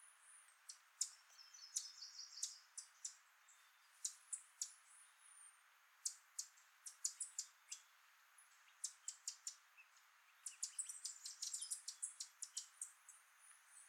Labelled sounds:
Ashy-throated Bush Tanager (Chlorospingus canigularis)
- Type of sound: song
- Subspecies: conspicillatus
- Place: Mindo (near San Carlos), Cantón San Miguel de Los Bancos, Pichincha, Ecuador
- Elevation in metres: 1400
- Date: 2023-08-13 11:00
- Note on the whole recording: a pair approached speaker, and one or two others sneaking around (family group?); most of the recorded vocalizations appeared to come from just one or two of the pair; all sharp notes (long vertical lines on sonogram) and sharp chatter is C. canugularis. distance from mic to birds: 7-15meters